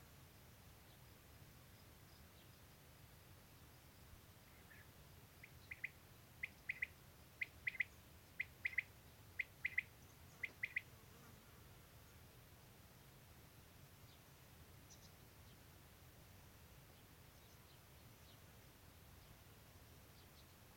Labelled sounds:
Common Quail (Coturnix coturnix)
- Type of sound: song